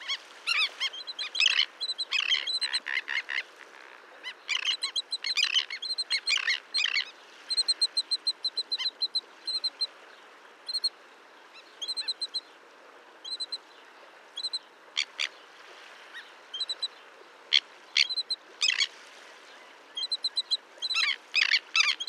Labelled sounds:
Royal Tern (Thalasseus maximus)